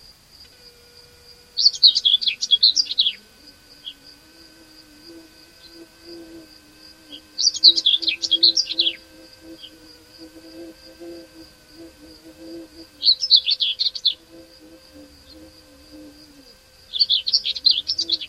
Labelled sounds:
Common Whitethroat (Curruca communis)
- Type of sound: song